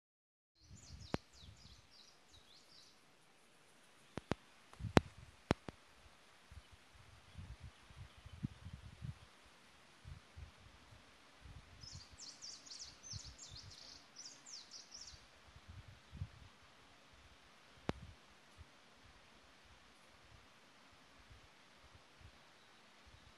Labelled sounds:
Green Warbler (Phylloscopus nitidus)
- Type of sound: song
- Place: Derelitekke, Azdavay, Kastamonu, Turkey
- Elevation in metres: 750
- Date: 2016-05-21 14:30